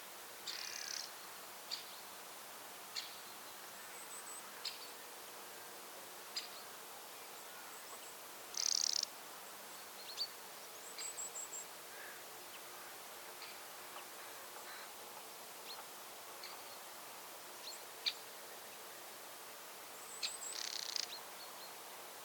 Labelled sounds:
Mistle Thrush (Turdus viscivorus)
- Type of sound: flight call
- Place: Kalmthout, Antwerpen, Vlaanderen, Belgium
- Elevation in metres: 20
- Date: 2018-10-10 00:00